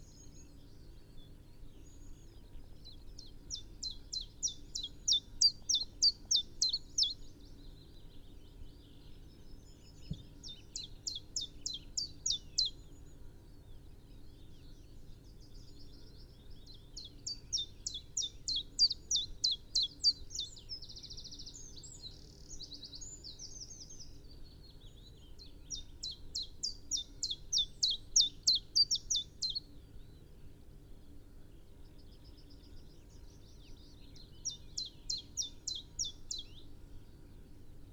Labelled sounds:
Common Chiffchaff (Phylloscopus collybita)
- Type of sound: song